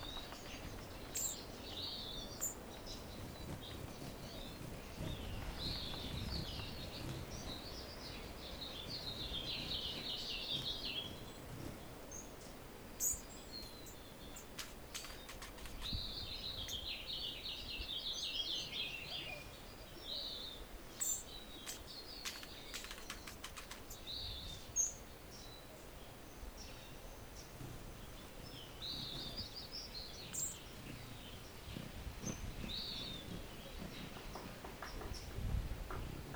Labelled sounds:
Rivoli's Hummingbird (Eugenes fulgens)
- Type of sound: call, song
- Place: Portal, Arizona, United States
- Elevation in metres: 1400
- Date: 2011-06-10 07:02
- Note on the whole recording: Soft song from a sub-adult or immature male (all song may be soft) (called whisper song in BNA, if it is the same thing); I rarely hear any song from this species. Third recording of this individual. In the filename, I called it subsong, and in this recording it seems especially that way